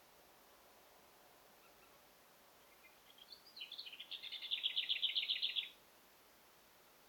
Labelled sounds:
Lesser Whitethroat (Curruca curruca)
- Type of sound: song
- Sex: male
- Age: adult
- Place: Jarrow, County Durham, Great Britain, United Kingdom
- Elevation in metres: 30
- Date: 2020-05-14 02:12
- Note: Full song during hours of darkness